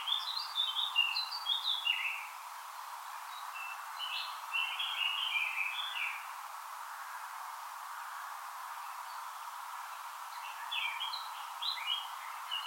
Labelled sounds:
Eurasian Blackcap (Sylvia atricapilla)
- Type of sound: song